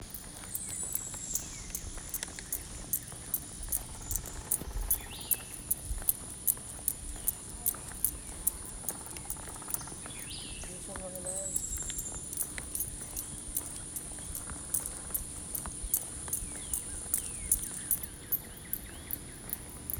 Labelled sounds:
White-eyed Vireo (Vireo griseus)
- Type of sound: call
- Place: Shenandoah (near Baton Rouge), East Baton Rouge Parish, Louisiana, United States
- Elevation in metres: 10
- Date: 2020-06-18 19:30
- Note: Call is at timestamp 0:05 and again at about 0:10. Call is similar each time. sounds like about 4 notes- very rapid. Recorded this in an area with lots of tall trees and a lake. Other birds I can hear in the recording are downy woodpecker and cardinal